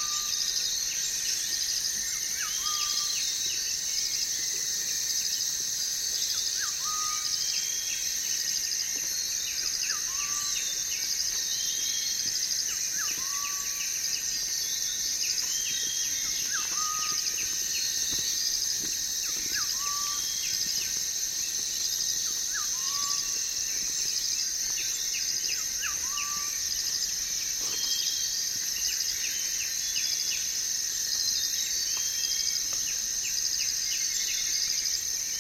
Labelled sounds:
Dark-throated Oriole (Oriolus xanthonotus)
- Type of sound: song